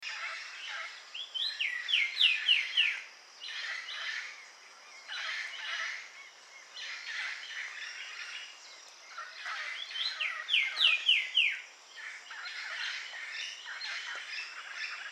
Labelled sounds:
Sumichrast's Wren (Hylorchilus sumichrasti)
- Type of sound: song
- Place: south of Santa María Jacatepec, Oaxaca, Mexico
- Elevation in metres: 80
- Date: 2015-04-01 07:41
- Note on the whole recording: Presumably the same bird as XC351170, XC351172, XC351175, XC351173